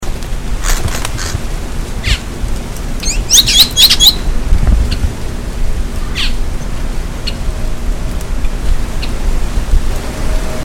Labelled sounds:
Carib Grackle (Quiscalus lugubris)
- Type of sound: song
- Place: Cabo de la Vela (Guajira), Colombia
- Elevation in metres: 50
- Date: 2005-07-26 08:00